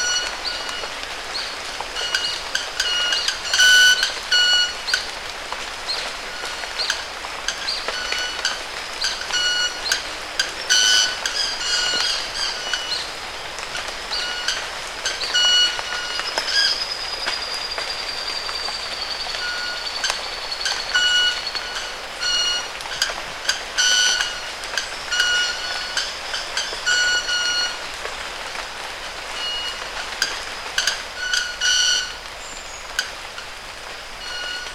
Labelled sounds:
Club-winged Manakin (Machaeropterus deliciosus)
- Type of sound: song